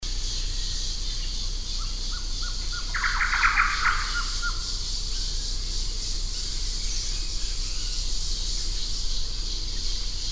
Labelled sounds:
Blue-crowned Trogon (Trogon curucui)
- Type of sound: song
- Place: Aquidauana, MS. Road to Barra Mansa, Brazil
- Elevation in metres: 120
- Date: 2000-01-12 09:59
- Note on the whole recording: dry forest - probably same bird was seen and recorded 5 minutes later in XC85452